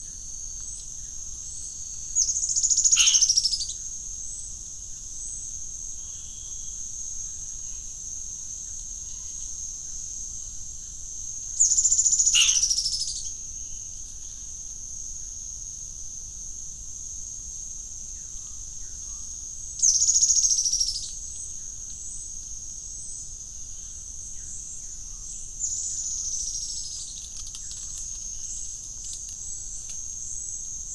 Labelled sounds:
Ornate Stipplethroat (Epinecrophylla ornata)
- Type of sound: song
- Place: Carajás, Salobo area, Pará, Brazil
- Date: 2005-01-12 12:30
- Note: ID certainty 100%. (Archiv. tape 352 side B track 47 seq. A)